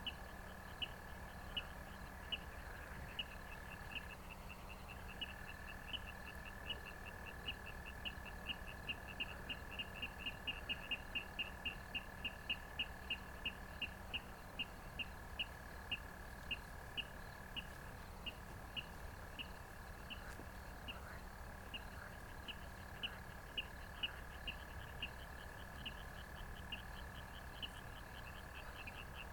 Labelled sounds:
Water Rail (Rallus aquaticus)
- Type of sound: song